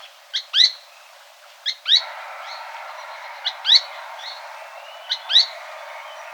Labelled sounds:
Azara's Spinetail (Synallaxis azarae)
- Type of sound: song
- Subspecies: media
- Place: Cabañas San Isidro, Cosanga, Quijos, Napo, Ecuador
- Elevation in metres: 2100
- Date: 2002-11-19 00:00